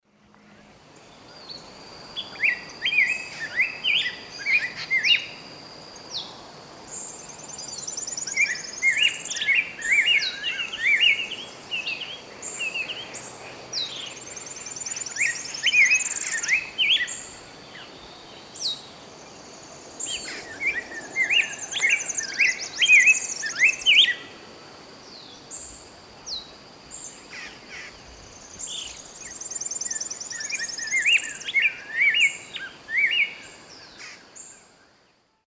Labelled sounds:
Golden Grosbeak (Pheucticus chrysogaster)
- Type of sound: song
- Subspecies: chrysogaster
- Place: Loja: Macará-Zapotillo road, Ecuador
- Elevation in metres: 600